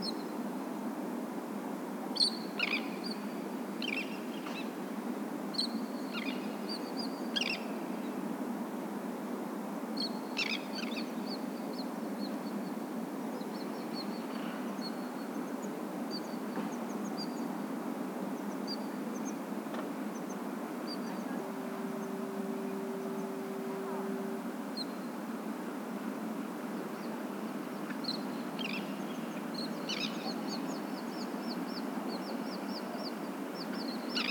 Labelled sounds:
Elegant Tern (Thalasseus elegans)
- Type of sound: call